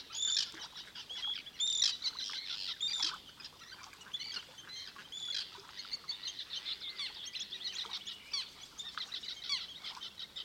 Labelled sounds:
Little Gull (Hydrocoloeus minutus)
- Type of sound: call